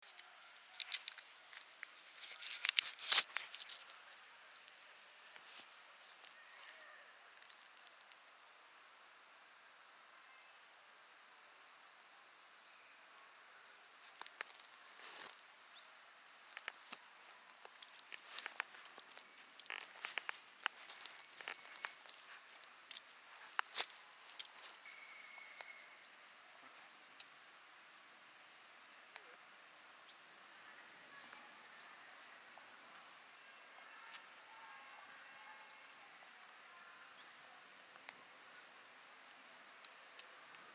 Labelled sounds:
Common Chiffchaff (Phylloscopus collybita)
- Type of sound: call
- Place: Hamburg, Hamburg, Germany
- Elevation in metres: 20
- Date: 2016-09-17 13:05